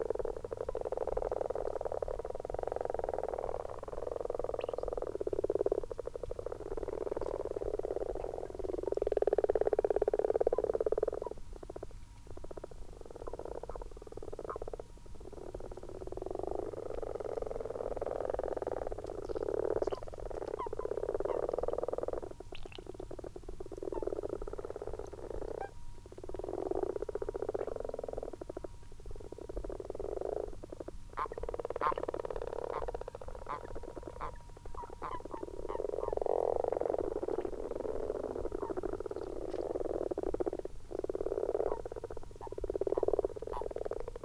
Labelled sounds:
Common Frog (Rana temporaria)
- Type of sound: advertisement call